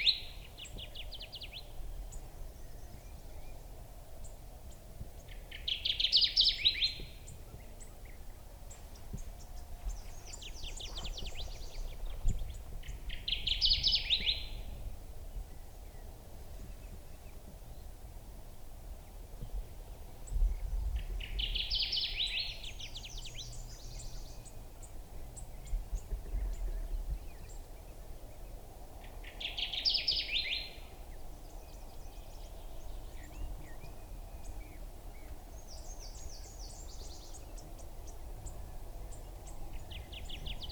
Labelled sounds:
Kirtland's Warbler (Setophaga kirtlandii)
- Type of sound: song